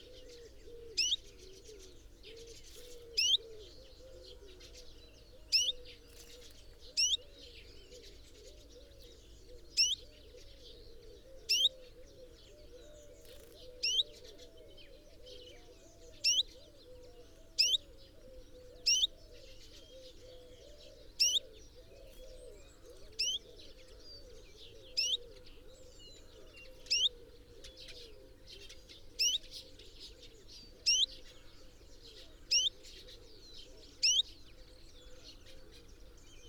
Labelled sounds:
Common Chiffchaff (Phylloscopus collybita)
- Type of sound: call